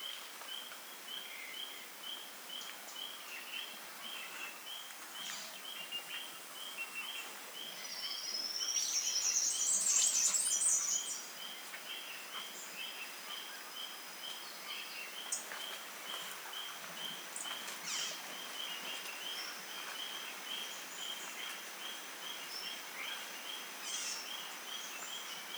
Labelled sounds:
Three-striped Warbler (Basileuterus tristriatus)